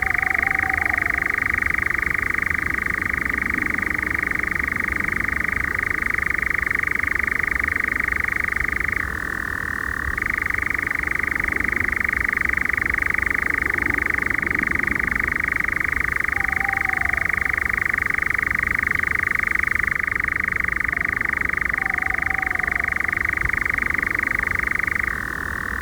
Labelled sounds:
European Nightjar (Caprimulgus europaeus)
- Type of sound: song